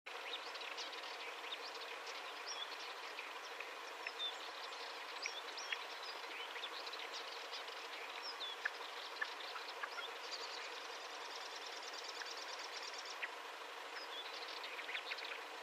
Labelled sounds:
Red-legged Partridge (Alectoris rufa)
- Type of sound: song
- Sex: male
- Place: parque natural sierra norte, sevilla, andalucía, Spain
- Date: 2015-04-17
- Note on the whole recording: Este individuo fue grabado en un coto de caza llamado Coto de Carlos Max. En este lugar sólo se permite la caza a contadas personas muy ricas o de la realeza y dispone de una gran densidad de perdices de gran calidad genética. La zona donde se hizo la grabación era un bosque mediterráneo poco denso con matorral. Estábamos dentro del coche y la grabación hubo de ser filtrada por mi amigo Jesús López para eliminar el ruido del motor